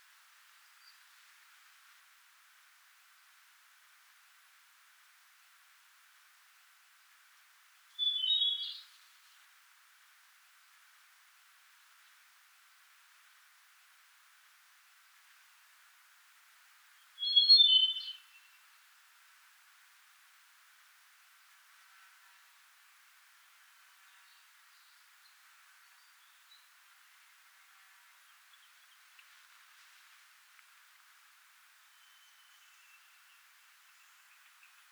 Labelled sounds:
White-tailed Robin (Myiomela leucura)
- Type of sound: song